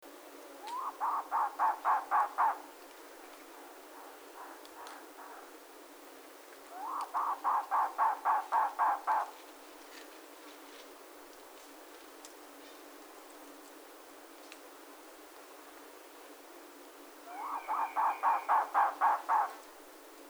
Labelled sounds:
Elegant Trogon (Trogon elegans)
- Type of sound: song
- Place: Madera Canyon, Continental, AZ, United States
- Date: 2009-05-07